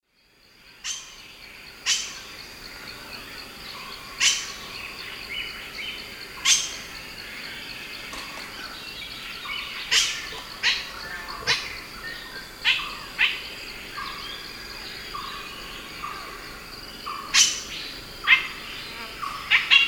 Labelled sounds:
White-throated Bulbul (Alophoixus flaveolus)
- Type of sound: call, song
- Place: Thi Nuey Station, Thung Yai Naresuan Wildlife Sanctuary, Thailand
- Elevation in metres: 800
- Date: 2015-04-14 18:00